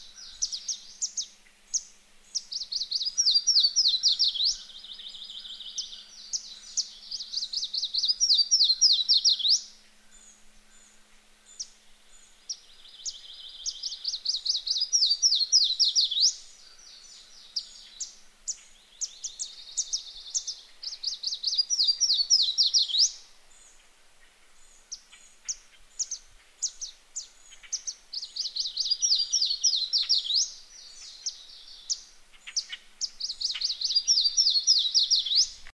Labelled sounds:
Yellow-throated Warbler (Setophaga dominica)